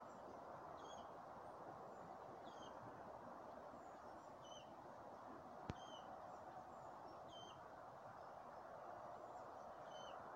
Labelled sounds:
Wood Warbler (Phylloscopus sibilatrix)
- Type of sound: call
- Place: Kupina, Općina Oprisavci, Brodsko-posavska županija, Croatia
- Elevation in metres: 80
- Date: 2020-09-03 08:00